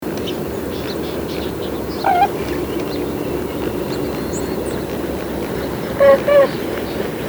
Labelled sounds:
Tundra Swan (Cygnus columbianus)
- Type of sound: call
- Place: Rush Ranch Open Space, Solano County, California, United States
- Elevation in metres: 10
- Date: 2023-02-03 10:40